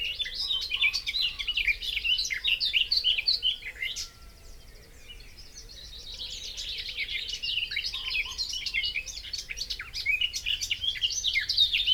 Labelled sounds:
Garden Warbler (Sylvia borin)
- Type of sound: song